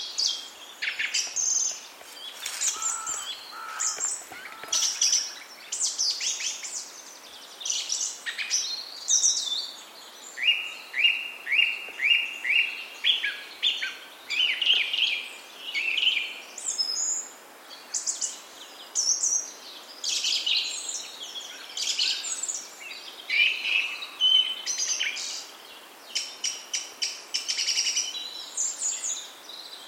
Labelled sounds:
Song Thrush (Turdus philomelos)
- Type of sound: song